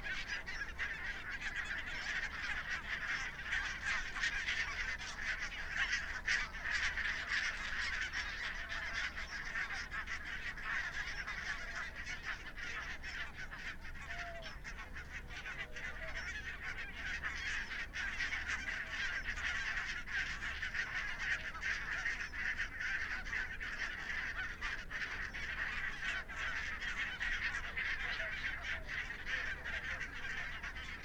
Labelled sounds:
Barnacle Goose (Branta leucopsis)